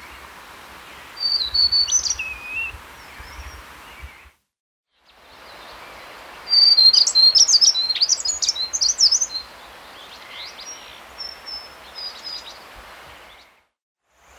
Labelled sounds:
Himalayan Shortwing (Brachypteryx cruralis)
- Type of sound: song